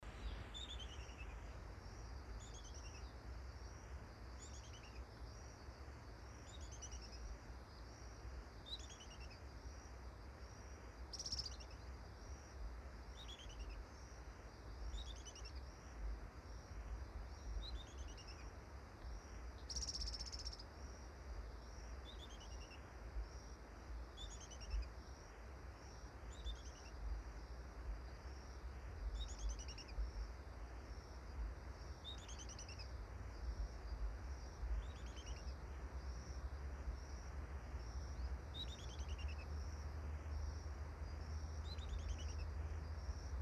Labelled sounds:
Scaled Antbird (Drymophila squamata)
- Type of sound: call
- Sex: female
- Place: Sao Paulo; Fazenda Capricornia, near Ubatuba, Brazil
- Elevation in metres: 340
- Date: 1997-12-23
- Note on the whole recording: Apart from one trill at the beginning, all the vocalisations seem to have been made by the female, though a pair was present